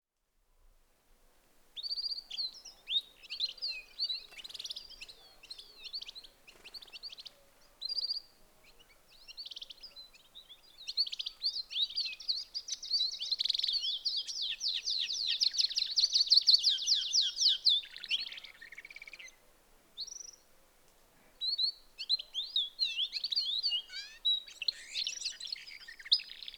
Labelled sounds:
Atlantic Canary (Serinus canaria)
- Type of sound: call, song
- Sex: male
- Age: adult
- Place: Jedey, Santa Cruz de Tenerife, Canarias, Spain
- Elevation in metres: 650
- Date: 2022-04-21 19:00
- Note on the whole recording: Birds perched on a tree and takes flight. Background: Streptopelia decaocto